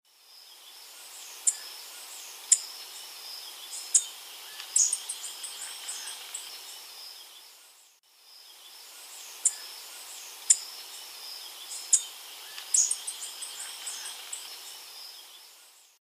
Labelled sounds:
Golden-naped Tanager (Chalcothraupis ruficervix)
- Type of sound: flight call, alarm and flight calls
- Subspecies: leucotis
- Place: Carchi: Chilma Alto, Ecuador
- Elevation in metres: 2110
- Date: 2002-03-07 15:15